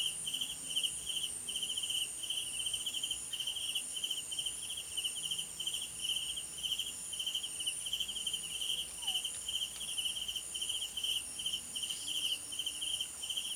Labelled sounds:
Collared Scops Owl (Otus lettia)
- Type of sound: song